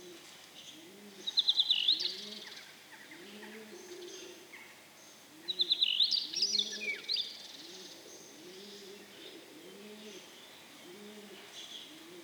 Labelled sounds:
Common Redstart (Phoenicurus phoenicurus)